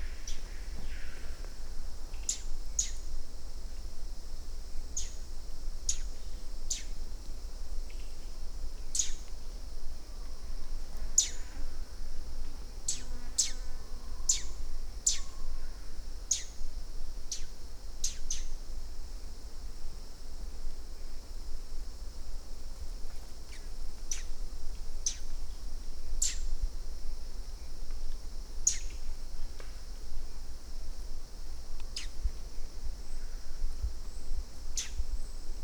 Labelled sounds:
Wedge-billed Woodcreeper (Glyphorynchus spirurus)
- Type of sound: call